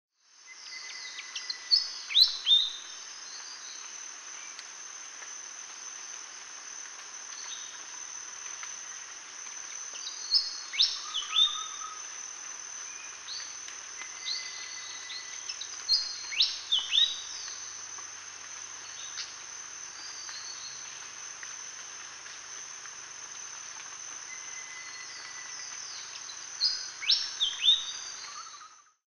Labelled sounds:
Malaysian Pied Fantail (Rhipidura javanica)
- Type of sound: song
- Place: Deremakot forest reserve, Sabah, Borneo, Malaysia
- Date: 2017-02-07 06:45